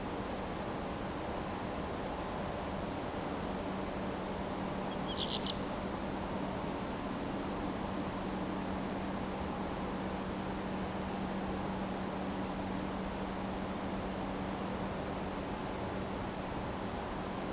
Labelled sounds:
Black Redstart (Phoenicurus ochruros)
- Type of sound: nocturnal flight call
- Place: Mouroux, Seine-et-Marne, Île-de-France, France
- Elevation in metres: 140
- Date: 2024-03-17 02:30